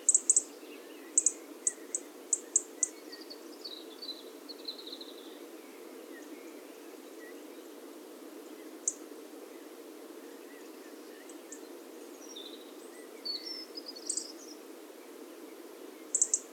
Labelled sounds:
European Robin (Erithacus rubecula)
- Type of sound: song